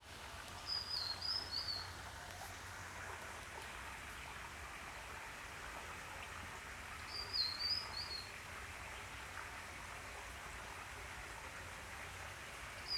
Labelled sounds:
Verditer Flycatcher (Eumyias thalassinus)
- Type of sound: song
- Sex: female
- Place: Chongsheng Temple, Dali, Yunnan, China
- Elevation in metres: 2100
- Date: 2023-05-16 10:00